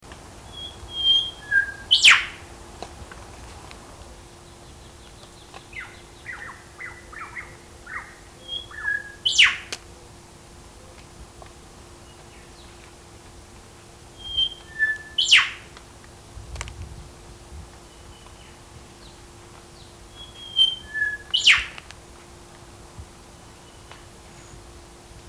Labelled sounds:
Tongan Whistler (Pachycephala jacquinoti)
- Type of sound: song
- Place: Mount Talau National Park, Vava'u Island, Tonga
- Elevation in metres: 35
- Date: 2010-09-12